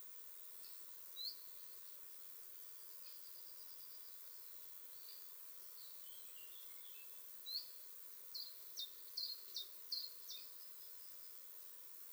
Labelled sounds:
Common Chiffchaff (Phylloscopus collybita)